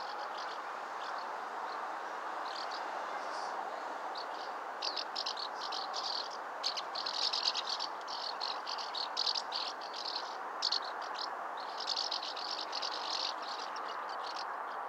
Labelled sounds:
Common House Martin (Delichon urbicum)
- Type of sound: flight call